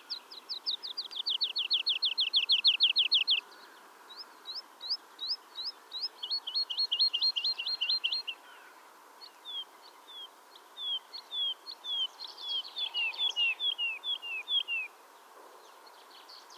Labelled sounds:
Woodlark (Lullula arborea)
- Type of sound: song